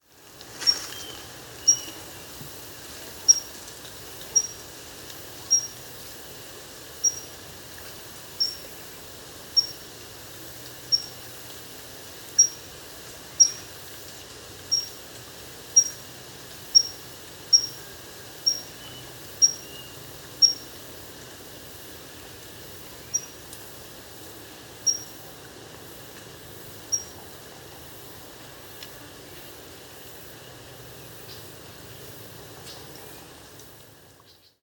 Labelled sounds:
Pale-legged Leaf Warbler (Phylloscopus tenellipes)
- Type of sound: call
- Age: adult
- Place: Tram Chim National Park, Vietnam
- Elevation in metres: 0
- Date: 2024-01-07 12:30